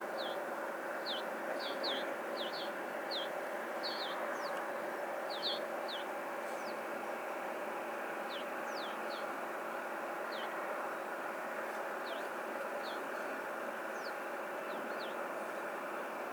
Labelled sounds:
Lapland Longspur (Calcarius lapponicus)
- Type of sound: flight call
- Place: Kortrijk, West-Vlaanderen, Vlaanderen, Belgium
- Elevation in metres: 50
- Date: 2016-10-31 8:00
- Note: 2 ex flying by